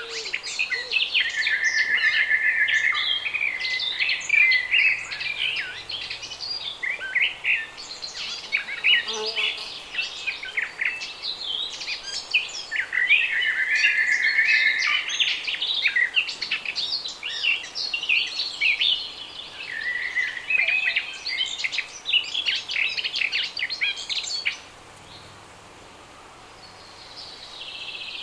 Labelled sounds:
Garden Warbler (Sylvia borin)
- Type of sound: song